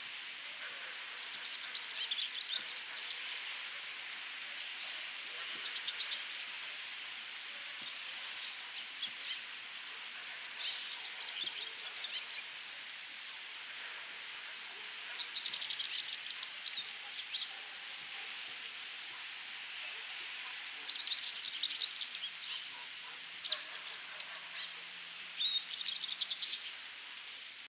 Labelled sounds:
Black-chinned Siskin (Spinus barbatus)